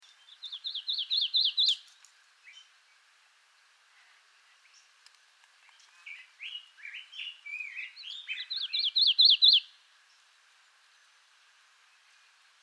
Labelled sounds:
Painted Whitestart (Myioborus pictus)
- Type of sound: song
- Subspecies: pictus
- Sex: female, male
- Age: adult
- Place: South Fork Cave Creek Canyon, Chiricahua Mountains, Cochise County, Arizona, United States
- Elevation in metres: 1600
- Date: 2020-04-28 09:10
- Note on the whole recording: singing while foraging 4-7 m up in oak trees, in fairly close proximity to another bird that is singing (no 3), which is audible in the background in the first section; no obvious antagonism between them (or really any interaction), so No 3 may be a female; if a duet, not much of a pattern; for mp3, interval shortened at 4:46 by 30 seconds, after which it is No 3; territory no 2 of 2 recorded on this date